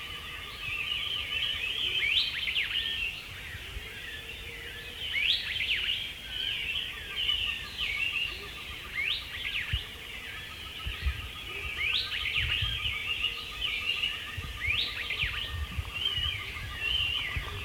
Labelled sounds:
Streaked Flycatcher (Myiodynastes maculatus)
- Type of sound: dawn song